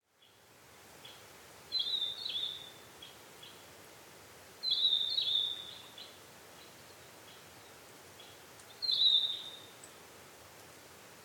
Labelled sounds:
Pine Grosbeak (Pinicola enucleator)
- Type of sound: call
- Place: Norum, Robertsfors Ö, Robertsfors Municipality, Västerbottens län, Sweden
- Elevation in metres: 0
- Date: 2023-10-17 13:00